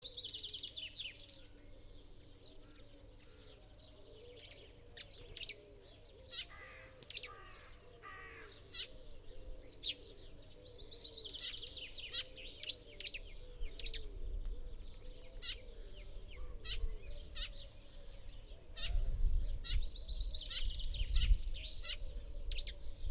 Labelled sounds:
Eurasian Tree Sparrow (Passer montanus)
- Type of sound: call
- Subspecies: montanus
- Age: adult
- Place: Ryedale District, (near Helperthorpe), North Yorkshire, England, United Kingdom
- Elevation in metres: 80
- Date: 2020-03-22 07:01
- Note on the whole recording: Tree spaarrow call ... Zoom H5 with DPA 4060s ... not filtered ... taken from extended recording